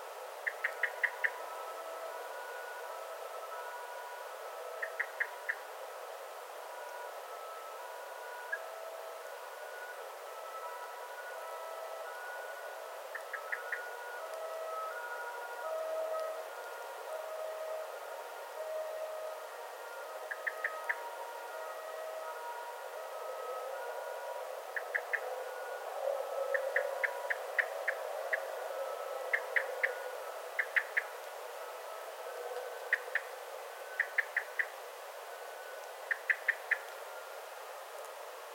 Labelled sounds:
Common Blackbird (Turdus merula)